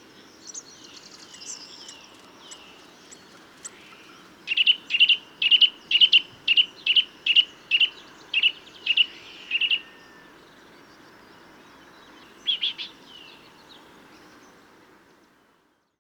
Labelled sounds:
Eurasian Nuthatch (Sitta europaea)
- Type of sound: call